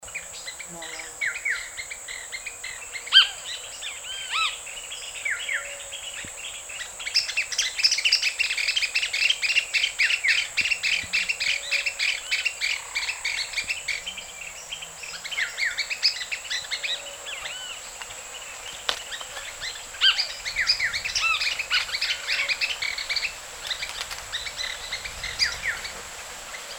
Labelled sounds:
Yellow Tyrannulet (Capsiempis flaveola)
- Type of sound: call
- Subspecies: cerula
- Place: Brazil Base do Aliança, Parque Nacional do Viruá, Caracaraí, Roraima, Brazil
- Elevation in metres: 50
- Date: 2011-08-02 10:00